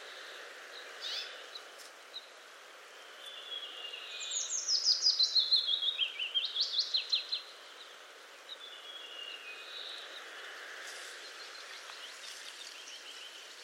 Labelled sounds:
Willow Warbler (Phylloscopus trochilus)
- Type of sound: song